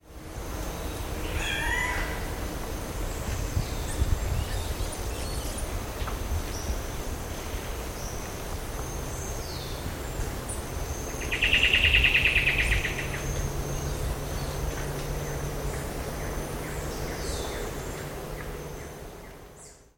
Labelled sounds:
Guianan Cock-of-the-rock (Rupicola rupicola)
- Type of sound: call
- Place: La Escalera, Bolívar, Venezuela
- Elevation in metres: 1400
- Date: 2015-02-12 00:00